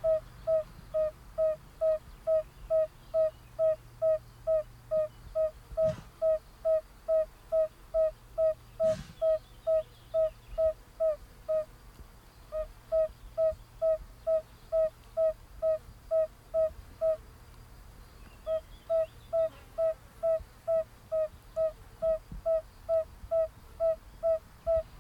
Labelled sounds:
Yellow-Bellied Toad (Bombina variegata)
- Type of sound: advertisement call